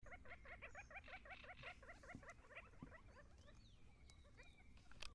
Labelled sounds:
Little Crake (Zapornia parva)
- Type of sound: song
- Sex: female
- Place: Gmina Pozezdrze (near Przerwanki), Węgorzewo County, Warmian-Masurian Voivodeship, Poland
- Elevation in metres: 110
- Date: 2014-05-12 21:30